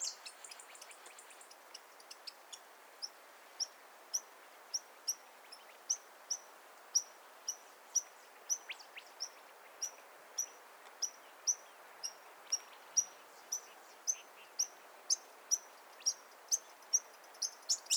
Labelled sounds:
Plain-tailed Warbling Finch (Microspingus alticola)
- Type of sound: call